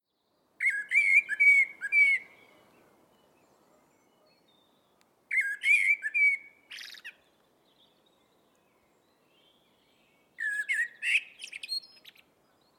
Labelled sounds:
Common Blackbird (Turdus merula)
- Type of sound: song
- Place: Billericay, Essex, England, United Kingdom
- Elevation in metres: 50
- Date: 2018-02-25 06:30
- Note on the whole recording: Recorded on a housing estate. The bird was in an oak tree. There is some wind noise. The recording has been edited with Audacity to remove the worst of the wind and aircraft noise, so there is some shortening. There has been no other modifications to the recording. The magpies at the end were flying over